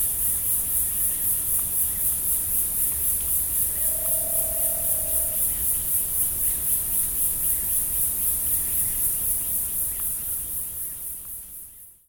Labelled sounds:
Yellow-spotted Barbet (Buccanodon duchaillui)
- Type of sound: song
- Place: Mabira Forest Reserve (The Rain Forest Lodge), Buikwe district, Uganda
- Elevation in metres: 1300
- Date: 2013-06-15 18:45